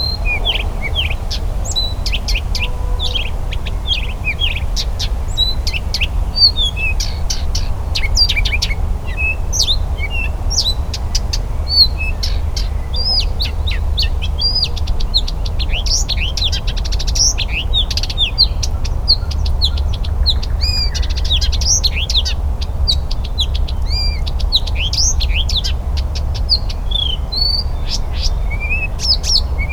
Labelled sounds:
Blyth's Reed Warbler (Acrocephalus dumetorum)
- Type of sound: song